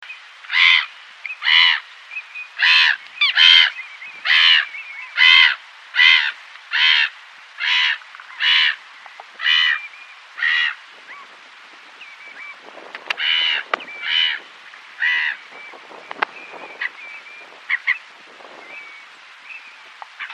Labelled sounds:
Black-headed Gull (Chroicocephalus ridibundus)
- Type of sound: flight call
- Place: Saltfjärden, Kirkkonummi, Uusimaa, Finland
- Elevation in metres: 10
- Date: 2015-04-25 15:09